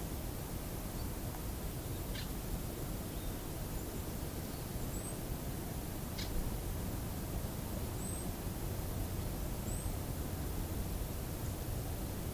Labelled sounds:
Eurasian Reed Warbler (Acrocephalus scirpaceus)
- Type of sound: call